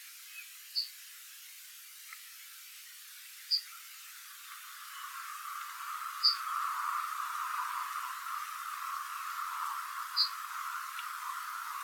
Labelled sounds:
Yellowhammer (Emberiza citrinella)
- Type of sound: call